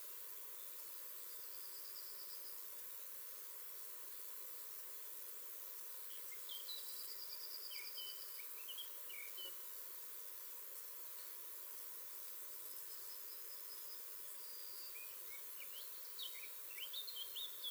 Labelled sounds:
Eurasian Blackcap (Sylvia atricapilla)
- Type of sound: song